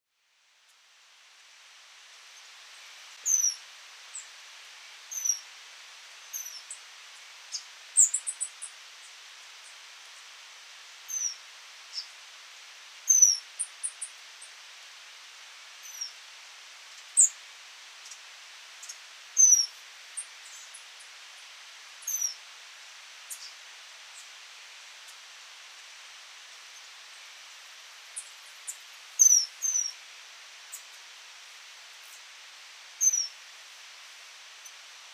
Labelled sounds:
Scrub Tanager (Stilpnia vitriolina)
- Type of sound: call, song
- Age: adult
- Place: El Eden del Combeima, Ibagué, Tolima, Colombia
- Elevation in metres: 1600
- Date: 2022-11-05 14:22